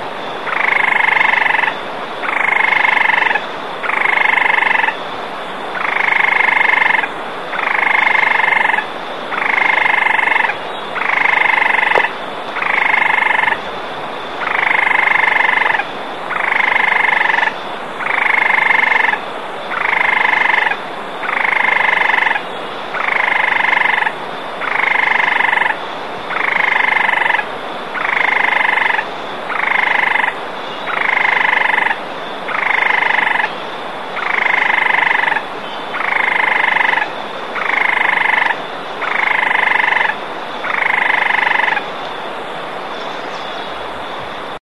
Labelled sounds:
Stiles's Tapaculo (Scytalopus stilesi)
- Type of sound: song